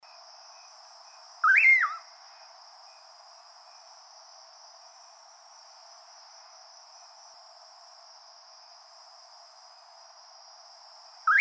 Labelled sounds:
Pauraque (Nyctidromus albicollis)
- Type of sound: song
- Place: Contagem, Minas Gerais, Brazil
- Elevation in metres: 915
- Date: 2011-03-16 19:00